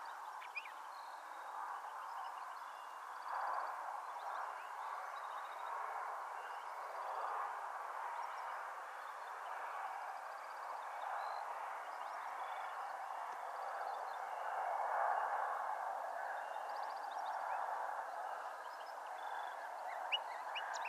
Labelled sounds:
Curve-billed Thrasher (Toxostoma curvirostre)